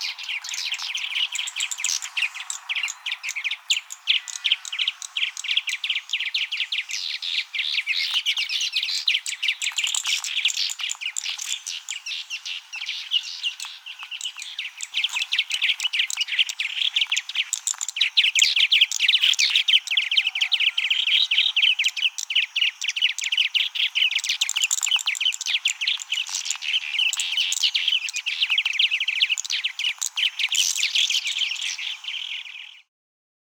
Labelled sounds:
Green-capped Eremomela (Eremomela scotops)
- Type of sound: call